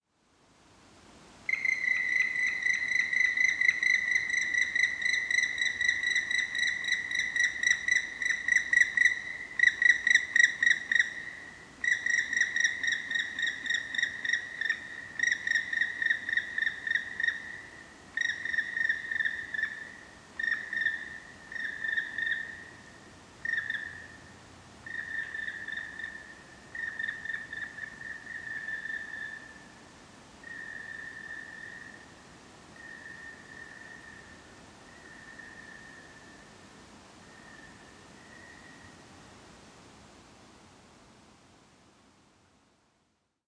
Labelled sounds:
Black Woodpecker (Dryocopus martius)
- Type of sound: flight call
- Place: Häggnäs, Vindeln Municipality, Västerbottens län, Sweden
- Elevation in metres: 130
- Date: 2021-10-11 08:00